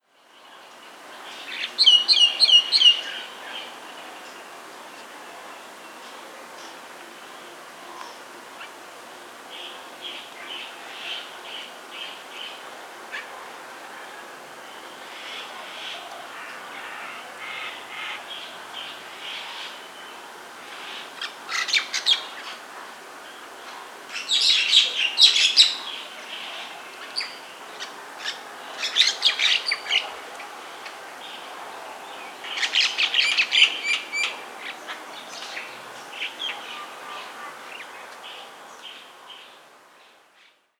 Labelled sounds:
Great Myna (Acridotheres grandis)
- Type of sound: call, song
- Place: Pha Chang Park, Wiang Chai District, Chiang Rai, Thailand
- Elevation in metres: 400
- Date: 2023-04-10 15:42